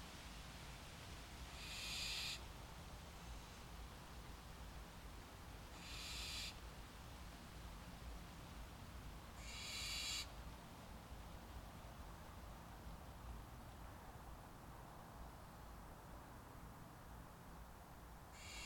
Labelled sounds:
Western Barn Owl (Tyto alba)